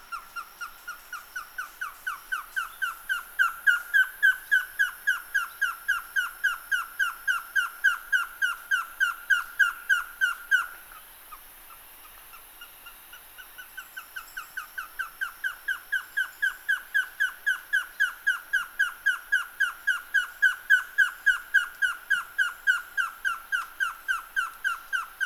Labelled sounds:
Buff-throated Woodcreeper (Xiphorhynchus guttatus)
- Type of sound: call